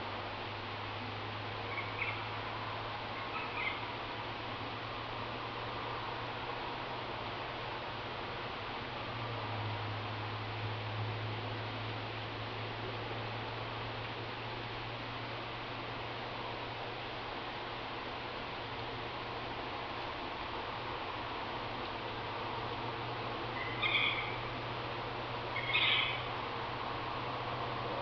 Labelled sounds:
Common Moorhen (Gallinula chloropus)
- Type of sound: nocturnal flight call
- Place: Hov, Uppsala, Uppsala län, Sweden
- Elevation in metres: 30
- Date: 2021-06-05 00:30